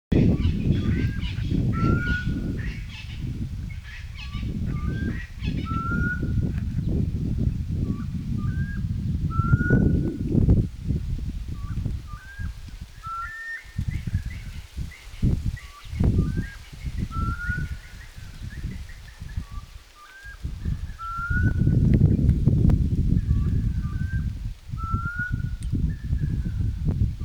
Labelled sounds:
Black Cuckoo (Cuculus clamosus)
- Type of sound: call
- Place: Holhoek lodge area, Paul Roux, Free State, South Africa
- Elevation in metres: 1700
- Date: 2023-11-16 11:30